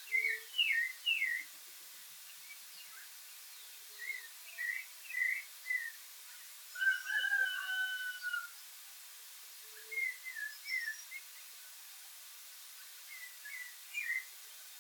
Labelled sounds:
Pale-breasted Thrush (Turdus leucomelas)
- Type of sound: song